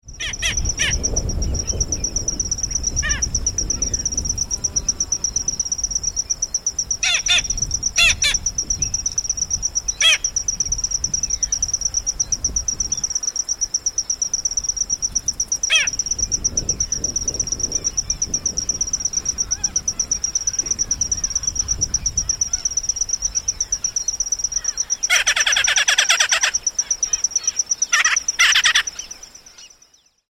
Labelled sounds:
Stresemann's Bushcrow (Zavattariornis stresemanni)
- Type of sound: call
- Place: Soda Plain, Ethiopia
- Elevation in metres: 1500
- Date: 2013-04-22 13:00
- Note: Alarm calls (again from nest)